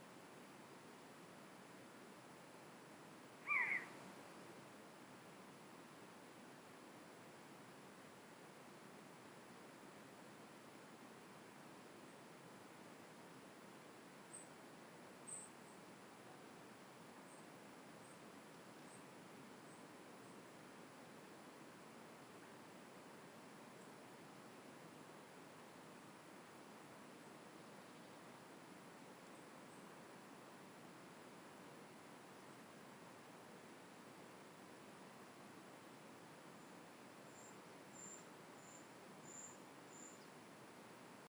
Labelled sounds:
Common Buzzard (Buteo buteo)
- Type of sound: call